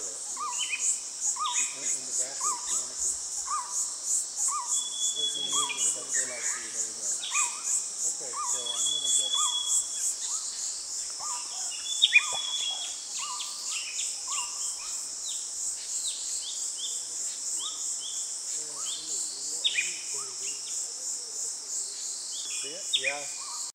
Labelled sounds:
Striated Bulbul (Alcurus striatus)
- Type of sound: call